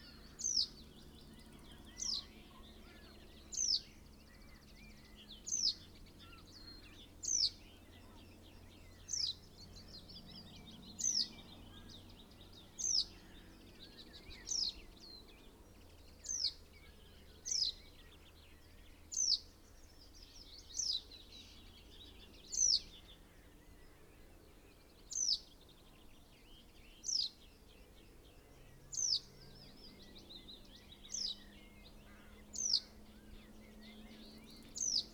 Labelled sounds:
Western Yellow Wagtail (Motacilla flava)